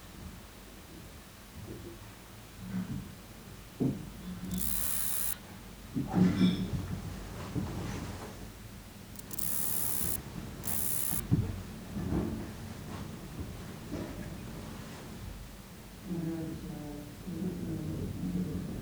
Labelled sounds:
Ctenodecticus ramburi
- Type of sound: calling song